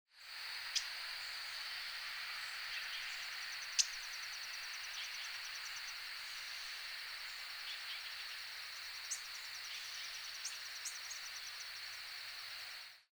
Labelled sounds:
Mourning Warbler (Geothlypis philadelphia)
- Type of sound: alarm call, flight call
- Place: Elkins Park, PA, United States
- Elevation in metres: 60
- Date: 2014-08-18 06:35
- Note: two foraging birds